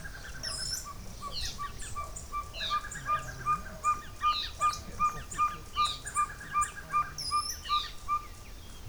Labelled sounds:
Ferruginous Pygmy Owl (Glaucidium brasilianum)
- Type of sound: song
- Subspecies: brasilianum
- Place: Santa Isabel, São Gonçalo, Rio de Janeiro, Brazil
- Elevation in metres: 100
- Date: 2020-03-06 10:20